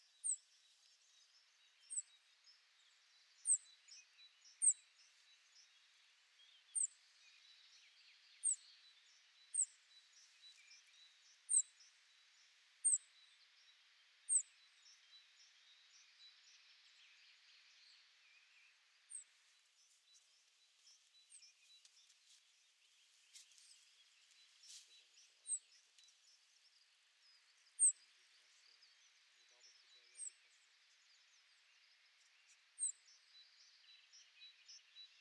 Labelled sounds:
Rock Bunting (Emberiza cia)
- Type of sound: call, flight call
- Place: Le Reposoir, Haute-Savoie, Auvergne-Rhône-Alpes, France
- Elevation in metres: 1400
- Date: 2020-06-15 07:30